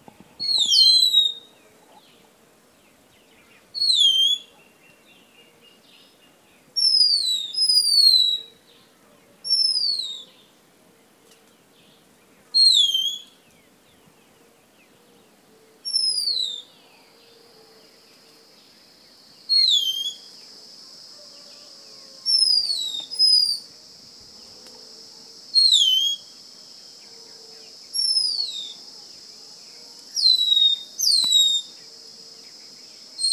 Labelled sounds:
Plumbeous-backed Thrush (Turdus reevei)